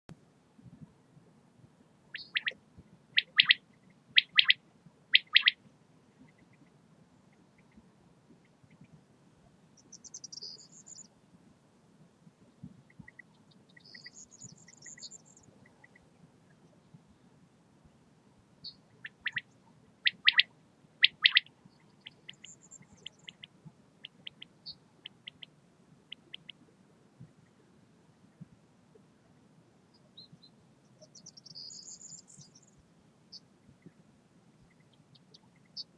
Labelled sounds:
Common Quail (Coturnix coturnix)
- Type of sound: song
- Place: Dahme-Spreewald (near Heidesee), Brandenburg, Germany
- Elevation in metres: 40
- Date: 2015-07-21 06:05